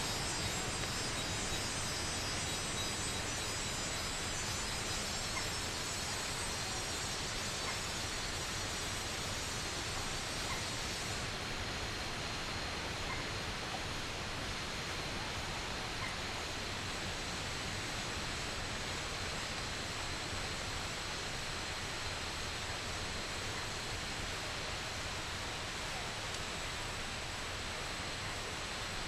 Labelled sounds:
Pompadour Cotinga (Xipholena punicea)